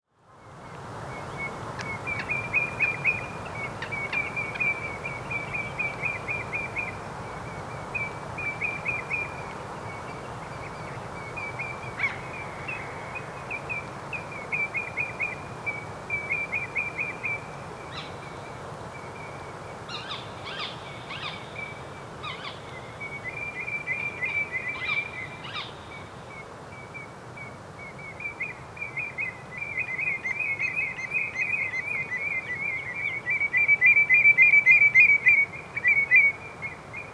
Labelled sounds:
Common Redshank (Tringa totanus)
- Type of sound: call, song
- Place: Storsjödeltat, Ljungdalen Jämtland, Sweden
- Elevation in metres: 550
- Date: 2022-06-02 19:30